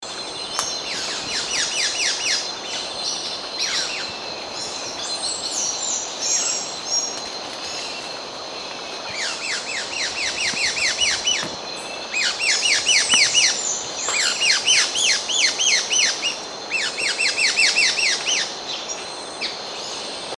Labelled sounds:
Carmiol's Tanager (Chlorothraupis carmioli)
- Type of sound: call
- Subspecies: carmioli
- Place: Arenal Observatory Lodge, Fortuna, Costa Rica
- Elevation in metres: 750
- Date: 2019-07-16 07:00